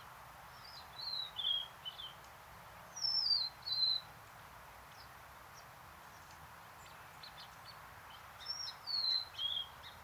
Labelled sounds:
Golden-crowned Sparrow (Zonotrichia atricapilla)
- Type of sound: song